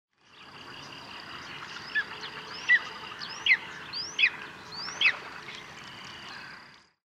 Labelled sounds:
Steppe Eagle (Aquila nipalensis)
- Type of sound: call
- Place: Keoladeo National Park, Bharatpur, Rajasthan, India
- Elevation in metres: 170
- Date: 2019-02-19 09:30